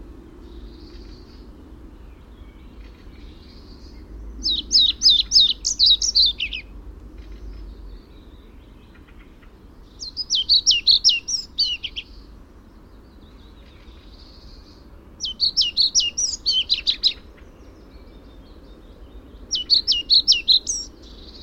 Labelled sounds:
European Pied Flycatcher (Ficedula hypoleuca)
- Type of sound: song